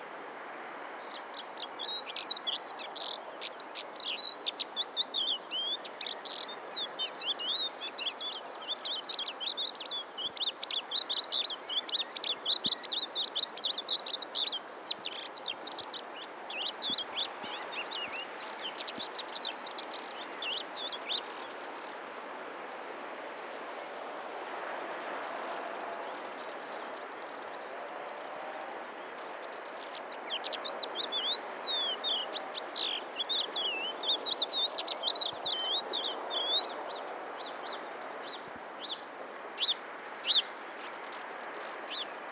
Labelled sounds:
Thekla's Lark (Galerida theklae)
- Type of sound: song
- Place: Son Real (Mallorca), Spain
- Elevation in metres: 10
- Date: 2018-04-06 10:00
- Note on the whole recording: songflight